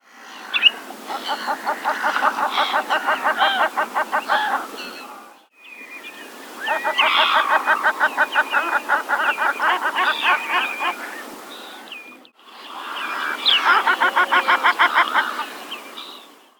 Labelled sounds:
Common Shelduck (Tadorna tadorna)
- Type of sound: call
- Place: Helmsand, Elpersbuettel, Dithmarschen, Germany
- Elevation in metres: 0
- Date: 2011-09-03
- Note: at the shore of the wadden sea. Sound was trapped